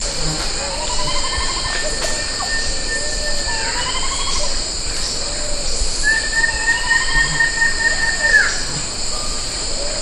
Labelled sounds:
Little Cuckoo (Coccycua minuta)
- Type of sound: song
- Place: Lago Tres Chimbadas, Tambopata, Perú, Peru
- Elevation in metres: 300
- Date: 2009-10-15 08:34